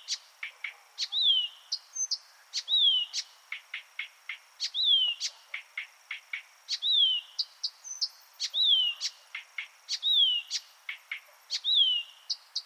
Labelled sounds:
Blyth's Reed Warbler (Acrocephalus dumetorum)
- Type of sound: song